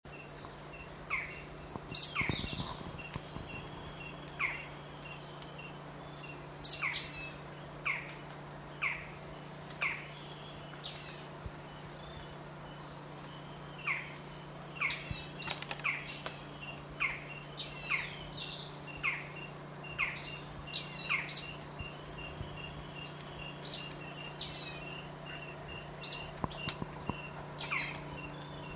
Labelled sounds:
Long-tailed Tapaculo (Scytalopus micropterus)
- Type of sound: call
- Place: Sector El Zarza, Cordillera del Cóndor (Zamora Chinchipe), Ecuador
- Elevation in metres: 1500
- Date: 2012-11-10 10:30
- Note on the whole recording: Especie poco común en el sector, aquí se pudo también capturar algunos individuos en redes de niebla